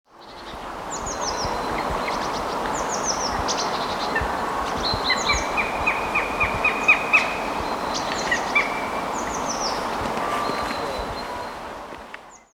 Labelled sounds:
Northern Goshawk (Accipiter gentilis)
- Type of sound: song
- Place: Vanhankaupunginlahti, Helsinki, Uusimaa, Finland
- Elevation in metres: 10
- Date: 2016-03-06 09:58